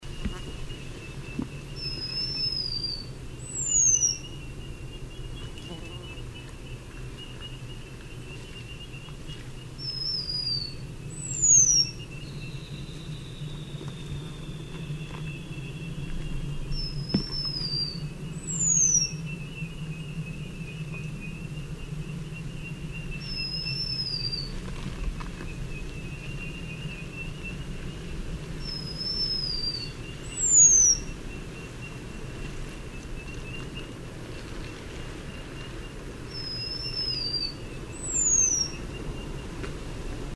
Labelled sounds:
Buff-breasted Mountain Tanager (Dubusia taeniata)
- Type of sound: song
- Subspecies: carrikeri
- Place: Cuchilla San Lorenzo. Sierra Santa Marta, Colombia
- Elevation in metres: 2570
- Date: 2012-04-15